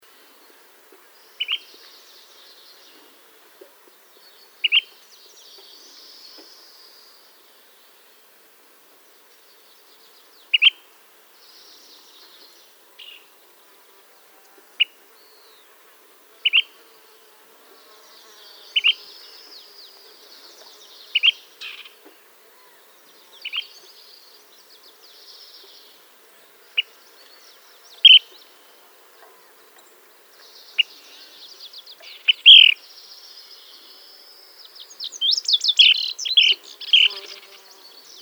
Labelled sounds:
Ash-throated Flycatcher (Myiarchus cinerascens)
- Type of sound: call
- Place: Mix Canyon, Solano County, California, United States
- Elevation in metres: 600
- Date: 2023-05-19 06:22